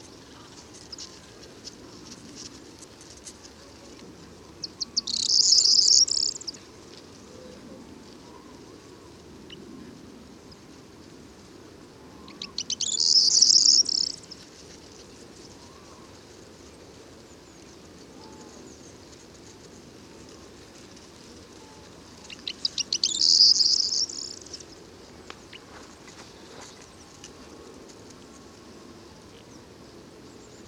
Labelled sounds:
Corn Bunting (Emberiza calandra)
- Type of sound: song